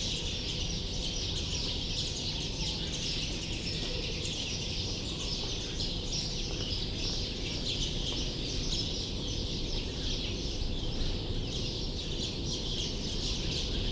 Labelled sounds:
House Sparrow (Passer domesticus)
- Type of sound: song